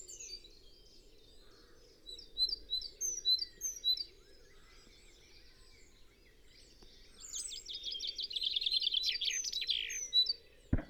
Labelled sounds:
Great Tit (Parus major)
- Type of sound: call
- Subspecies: newtoni
- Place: Ryedale District, (near West Lutton), North Yorkshire, England, United Kingdom
- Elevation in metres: 100
- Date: 2019-04-20 06:30